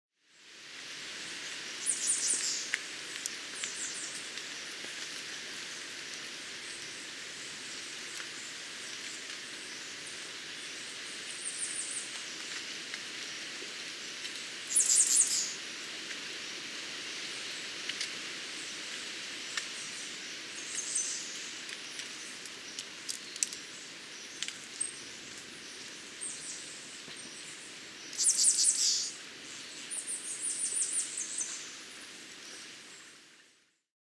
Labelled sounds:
Peg-billed Finch (Acanthidops bairdi)